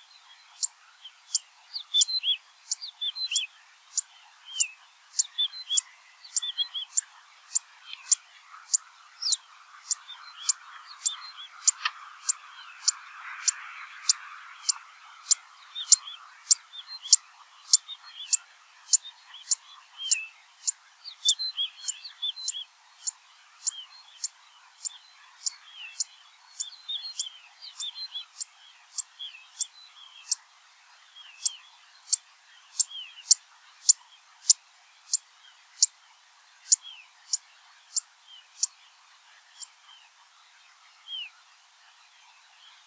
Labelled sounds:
Socotra Cisticola (Cisticola haesitatus)
- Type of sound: song